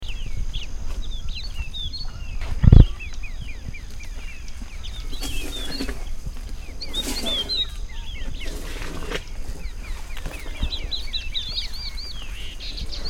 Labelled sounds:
Slender-billed Babbler (Argya longirostris)
- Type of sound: song
- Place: Kaziranga National Park, Assam near park entrance, India
- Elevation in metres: 160
- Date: 2012-04-16 07:00
- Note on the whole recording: Small group moving rapidy through the elephant grass with a few Chestnut-capped Babblers. More than one bird probably vocalising - recording made from the back of an elephant which is why the recording is so noisy